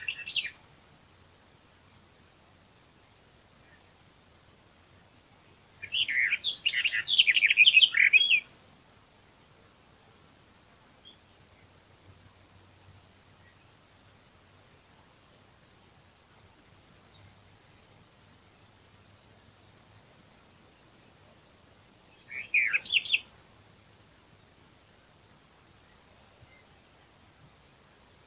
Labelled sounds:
Barred Warbler (Curruca nisoria)
- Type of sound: song